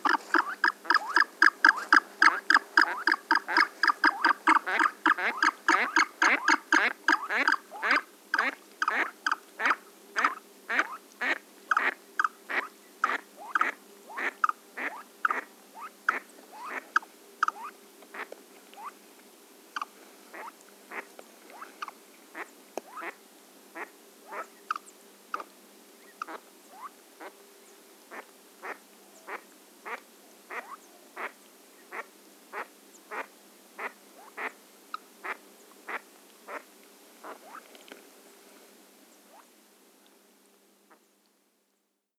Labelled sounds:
Andean Goose (Chloephaga melanoptera)